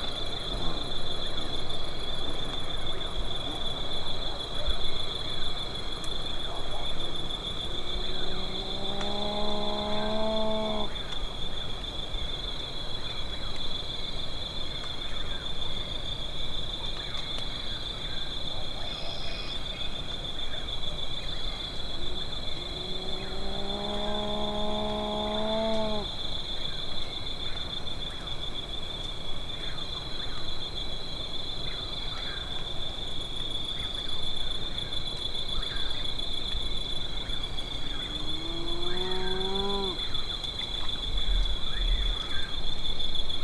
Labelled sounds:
Rufescent Tiger Heron (Tigrisoma lineatum)
- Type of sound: moan